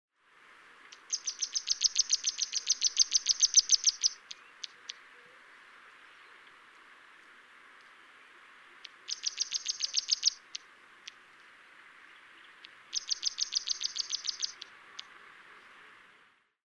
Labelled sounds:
Karoo Prinia (Prinia maculosa)
- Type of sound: song
- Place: Bain's Kloof, Wellington, Western Cape, South Africa
- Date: 2017-09-17 14:30